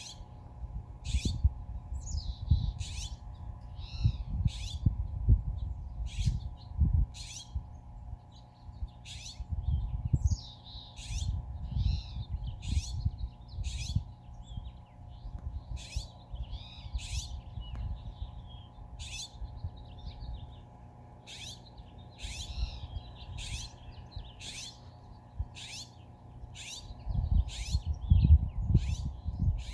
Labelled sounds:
Woodhouse's Scrub Jay (Aphelocoma woodhouseii)
- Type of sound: call